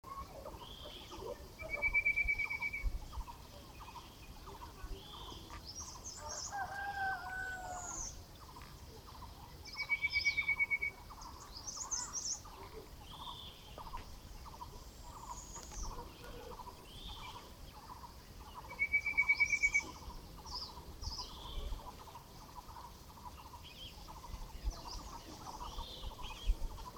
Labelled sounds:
Black-chinned Babbler (Cyanoderma pyrrhops)
- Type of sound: call, song
- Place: Shanti Stupa, Pokhara, Nepal
- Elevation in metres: 1200
- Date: 2017-04-09 07:49